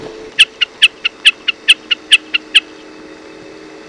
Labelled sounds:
Common Snipe (Gallinago gallinago)
- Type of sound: chipping
- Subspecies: gallinago
- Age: adult
- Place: An Lurg, Cataibh, Na Gàidhealtachd, United Kingdom
- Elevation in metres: 90
- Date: 2023-06-03 09:06
- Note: Common Snipe chipping